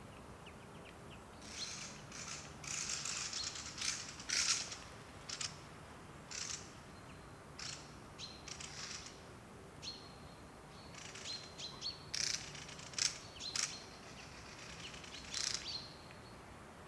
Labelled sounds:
Mistle Thrush (Turdus viscivorus)
- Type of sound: call
- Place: Gmina Rydzyna (near Kłoda), leszczyński, Greater Poland Voivodeship, Poland
- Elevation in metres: 100
- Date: 2022-01-02 10:22